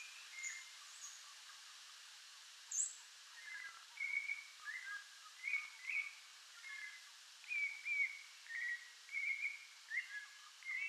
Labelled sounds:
Hauxwell's Thrush (Turdus hauxwelli)
- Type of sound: song